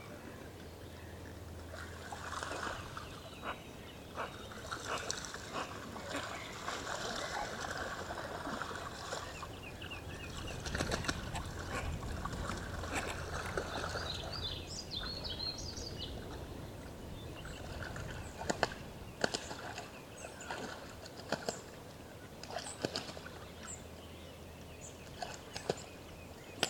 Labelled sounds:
Smew (Mergellus albellus)